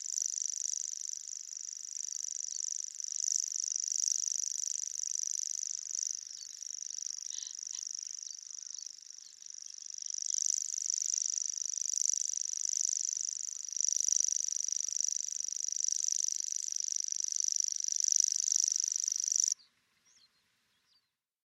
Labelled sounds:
Common Grasshopper Warbler (Locustella naevia)